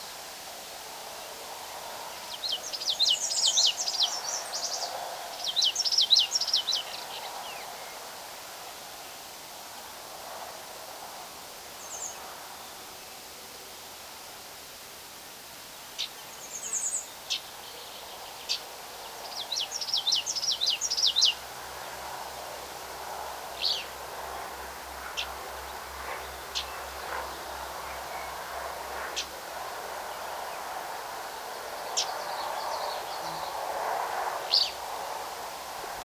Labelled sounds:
Common Yellowthroat (Geothlypis trichas)
- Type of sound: call, song
- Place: Fire Brand Pass trail, GNP, Glacier County, Montana, United States
- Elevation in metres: 1600
- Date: 2017-06-25 14:22